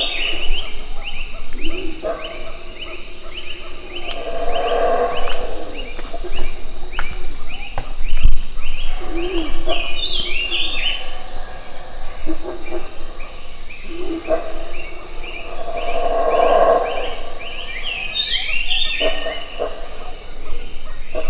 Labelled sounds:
Spot-breasted Wren (Pheugopedius maculipectus)
- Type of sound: song